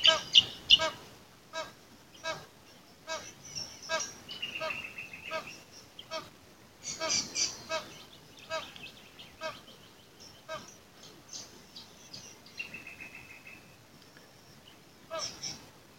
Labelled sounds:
Magpie Goose (Anseranas semipalmata)
- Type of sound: call